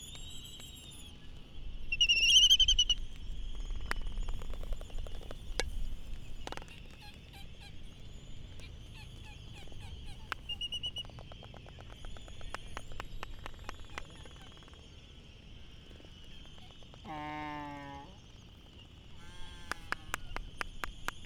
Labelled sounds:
Laysan Albatross (Phoebastria immutabilis)
- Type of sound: call
- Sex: female, male
- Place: Sand Island, Midway Atoll, United States
- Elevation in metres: 10
- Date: 2012-03-16 18:53
- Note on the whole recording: Laysan albatross soundscape ... not filtered ... open lavalier mics ... pair dancing ... voices ... windblast ... traffic